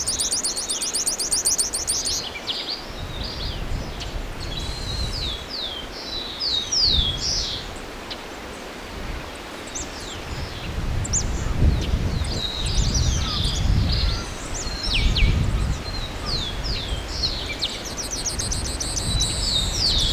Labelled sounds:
Grassland Yellow Finch (Sicalis luteola)
- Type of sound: song